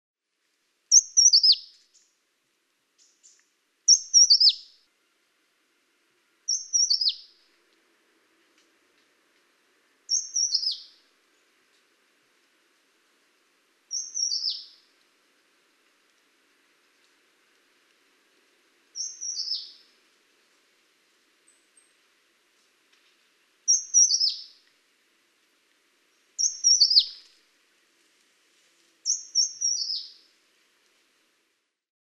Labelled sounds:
Chestnut-headed Tesia (Cettia castaneocoronata)
- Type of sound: song
- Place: Eagle Nest, Lama camp area, Arrunachal Pradesh, India
- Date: 2018-03-30 16:00